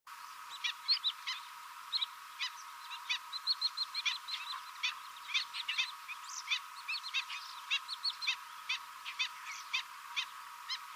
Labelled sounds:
Black-winged Stilt (Himantopus himantopus)
- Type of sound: call
- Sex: female, male
- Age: juvenile
- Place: brazo del este, sevilla, andalucía, Spain
- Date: 2015-08-01
- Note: Un grupo familiar. El ecosistema consiste en un mosaico de cultivos de arroz y su sistema de irrigación consistente en una serie de canales cubiertos de vegetación palustre y con una gran diversidad faunística. También hay zonas áridas y eriales